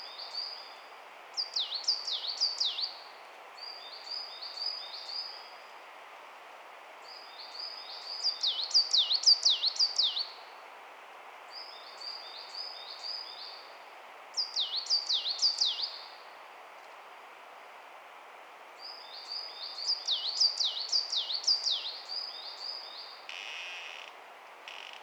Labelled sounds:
Coal Tit (Periparus ater)
- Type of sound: song